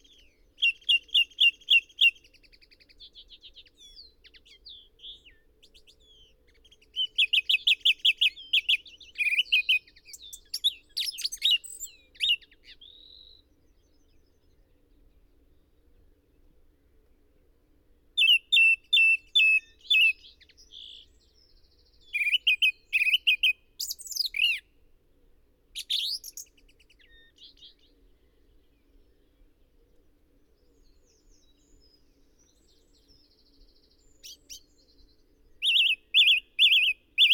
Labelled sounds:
Song Thrush (Turdus philomelos)
- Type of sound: song